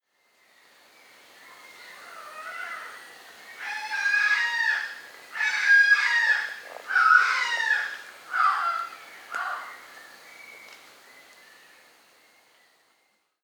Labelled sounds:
Lesser Fish Eagle (Haliaeetus humilis)
- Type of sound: call
- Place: Khlong Suan, Khlong Saeng Wildlife Sanctuary, Suratthani Province, Thailand
- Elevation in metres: 110
- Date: 2016-03-10 06:52